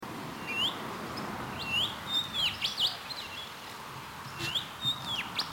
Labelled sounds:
Rufous Whistler (Pachycephala rufiventris)
- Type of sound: song
- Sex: male
- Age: adult
- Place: Nitmiluk, Roper Gulf Region, Northern Territory, Australia
- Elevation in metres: 150
- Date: 2023-07-03 16:30
- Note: A bird calling from sparse trees in dry grassland